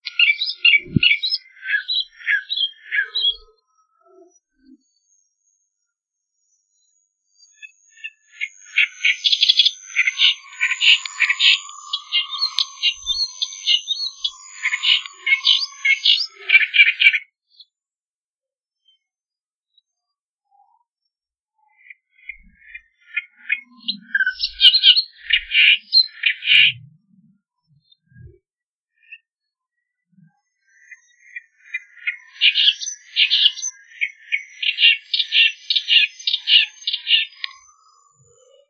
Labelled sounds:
Clamorous Reed Warbler (Acrocephalus stentoreus)
- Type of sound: song
- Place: Hoskote, Bangalore Rural, Karnataka, India
- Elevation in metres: 850
- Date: 2015-02-08 19:00
- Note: Noise Reduction used